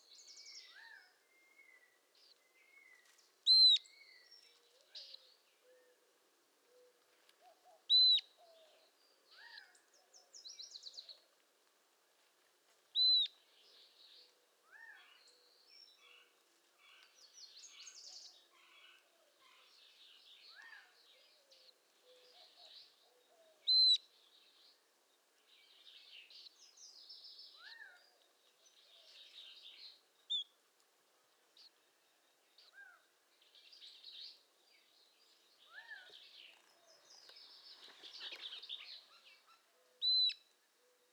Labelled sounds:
Northern Beardless Tyrannulet (Camptostoma imberbe)
- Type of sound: call